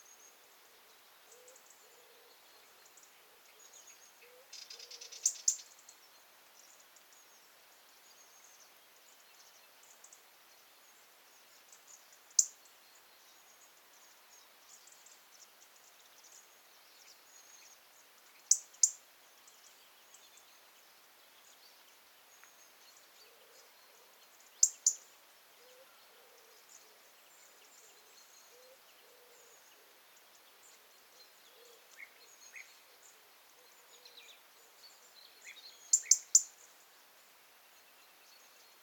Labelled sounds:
European Robin (Erithacus rubecula)
- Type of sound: call